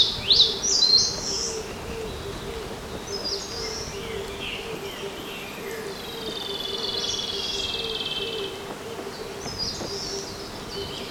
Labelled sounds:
Eastern Crowned Warbler (Phylloscopus coronatus)
- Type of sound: song